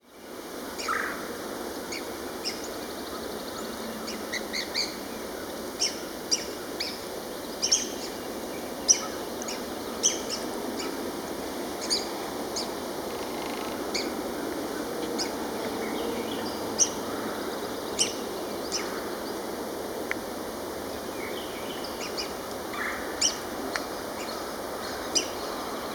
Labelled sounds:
Red-cockaded Woodpecker (Leuconotopicus borealis)
- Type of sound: call
- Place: Big Branch Marsh NWR, St. Tammany Parish, Louisiana, United States
- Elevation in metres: 0
- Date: 2019-03-20 07:02